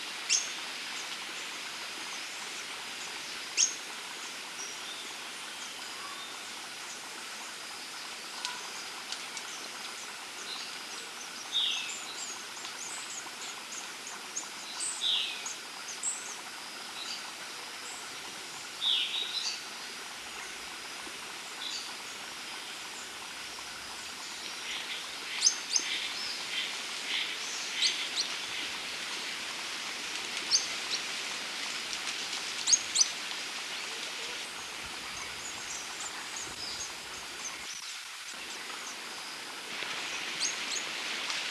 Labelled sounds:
Alagoas Tyrannulet (Phylloscartes ceciliae)